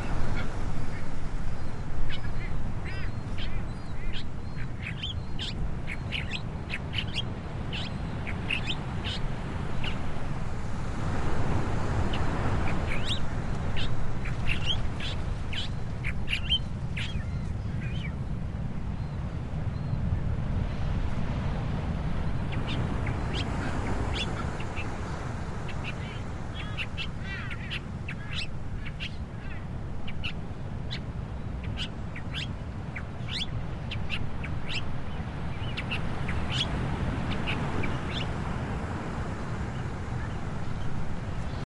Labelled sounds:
Espanola Mockingbird (Mimus macdonaldi)
- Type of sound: song